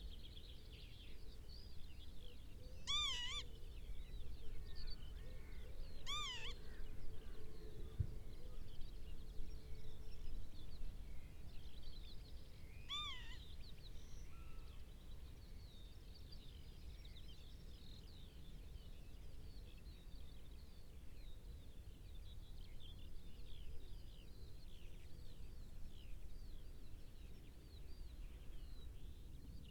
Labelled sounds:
Northern Lapwing (Vanellus vanellus)
- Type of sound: call